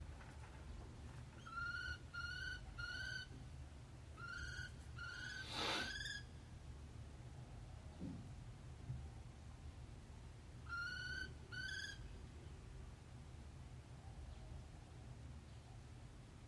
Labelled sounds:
Common Kestrel (Falco tinnunculus)
- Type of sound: call
- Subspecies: interstinctus
- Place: Shanghai, Shanghai, China
- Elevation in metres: 45
- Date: 2022-04-15 08:20